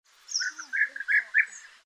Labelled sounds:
European Bee-eater (Merops apiaster)
- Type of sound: flight call
- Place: Gmina Rząśnik (near Wincentowo), Wyszków County, Masovian Voivodeship, Poland
- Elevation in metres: 90
- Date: 2014-07-20 15:00
- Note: Before feeding the young